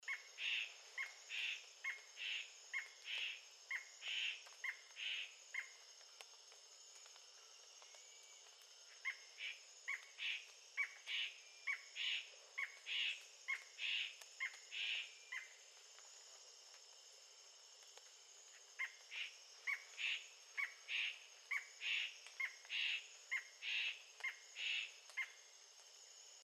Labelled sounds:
Grey Antbird (Cercomacra cinerascens)
- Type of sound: song
- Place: Montagne de Kaw - Roura, French Guiana
- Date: 2010-06-27 08:01